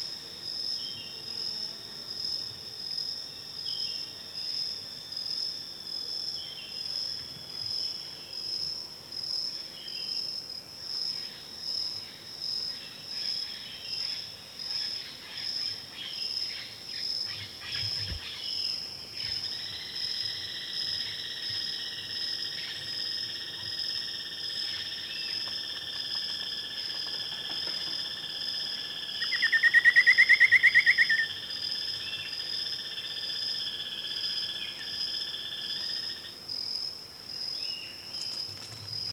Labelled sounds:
Santa Marta Tapaculo (Scytalopus sanctaemartae)
- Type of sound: song